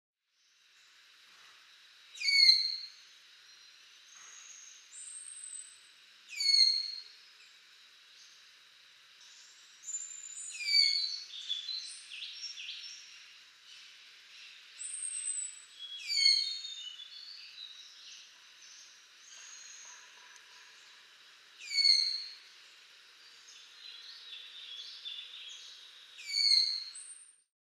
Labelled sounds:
Black-and-crimson Oriole (Oriolus cruentus)
- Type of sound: call
- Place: Golfcourse area. Fraser's Hill (Bukit Fraser), Pahang, Malaysia
- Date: 2014-05-29 10:00